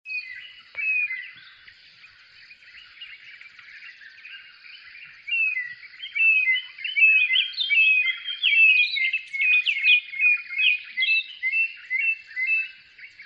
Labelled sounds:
Spotted Palm Thrush (Cichladusa guttata)
- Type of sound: song
- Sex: male
- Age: adult
- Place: Mandegee farm, oloitoktok, Kenya
- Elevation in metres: 1500
- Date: 2021-12-10 5:52
- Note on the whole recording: on the forest edge